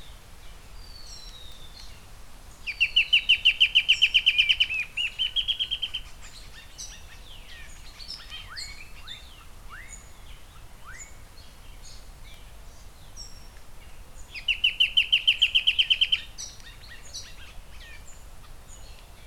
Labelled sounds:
Dusky Antbird (Cercomacroides tyrannina)
- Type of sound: song